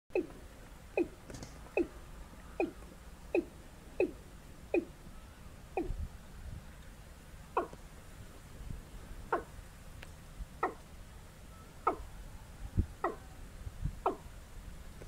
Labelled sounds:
Watercock (Gallicrex cinerea)
- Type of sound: call
- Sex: male
- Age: adult
- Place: Sekinchan, Selangor, Malaysia
- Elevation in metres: 10
- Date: 2021-03-20 18:00